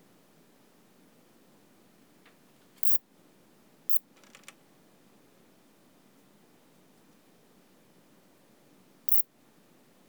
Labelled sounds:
Pseudosubria bispinosa